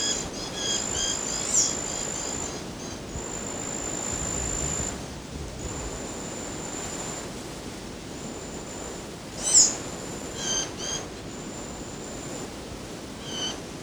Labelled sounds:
Santa Cruz White-eye (Zosterops sanctaecrucis)
- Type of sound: call